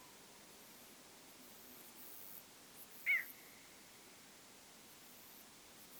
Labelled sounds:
Little Bittern (Ixobrychus minutus)
- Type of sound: nocturnal flight call
- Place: Saint-Georges-lès-Baillargeaux, Vienne, Nouvelle-Aquitaine, France
- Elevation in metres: 140
- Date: 2019-08-21 03:30